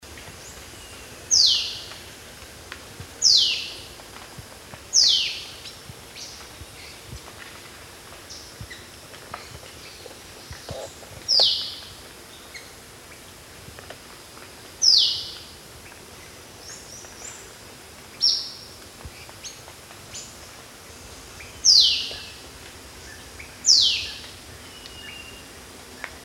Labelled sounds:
Fulvous Shrike-Tanager (Lanio fulvus)
- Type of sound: call
- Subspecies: peruvianus
- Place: Napo: Napo Galeras, Ecuador
- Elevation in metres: 1175
- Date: 2005-04-03 16:20
- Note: First 10 s natural, rest after playback. Humid primary forest